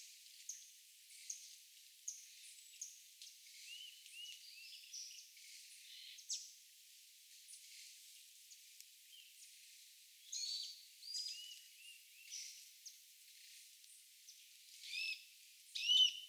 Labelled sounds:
Zimmer's Flatbill (Tolmomyias assimilis)
- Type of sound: song